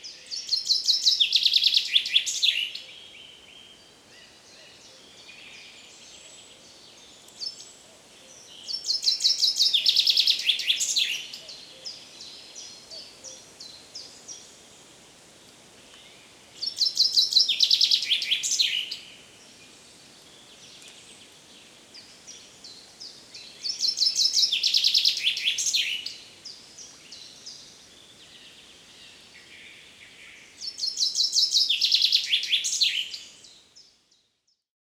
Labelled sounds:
Common Chaffinch (Fringilla coelebs)
- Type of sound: song